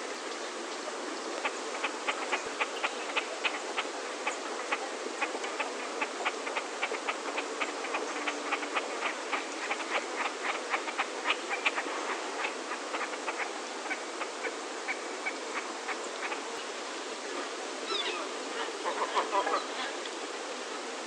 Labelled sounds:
Great Crested Grebe (Podiceps cristatus)
- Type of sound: call